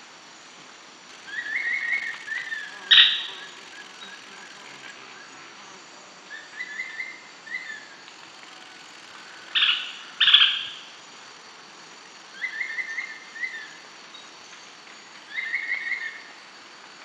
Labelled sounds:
Bright-rumped Attila (Attila spadiceus)
- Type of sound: call